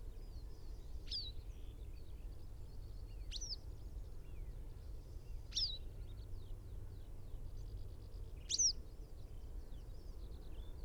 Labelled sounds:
Western Yellow Wagtail (Motacilla flava)